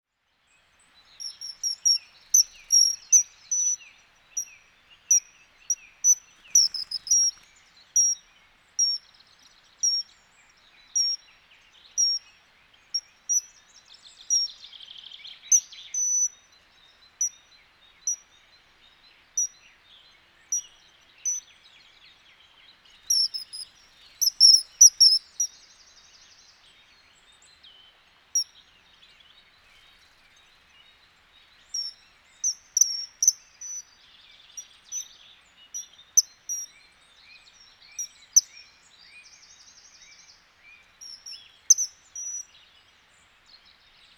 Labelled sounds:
Common Kingfisher (Alcedo atthis)
- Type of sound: song
- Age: adult
- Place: Västra Götalands län, Sweden
- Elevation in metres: 90
- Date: 2019-04-18 08:00